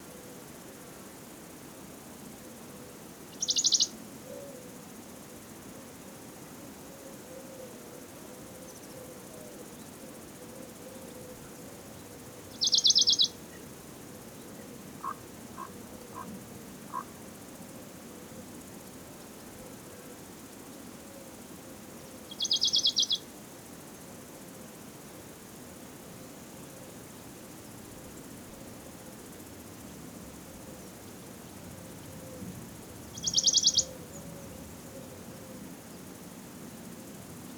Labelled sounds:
Western Bonelli's Warbler (Phylloscopus bonelli)
- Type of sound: song
- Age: adult
- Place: San Silvestre de Guzmán, Huelva, Andalucía, Spain
- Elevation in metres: 150
- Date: 2020-07-16 09:30